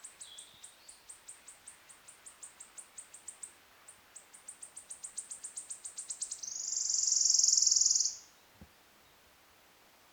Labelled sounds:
Wood Warbler (Phylloscopus sibilatrix)
- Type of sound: song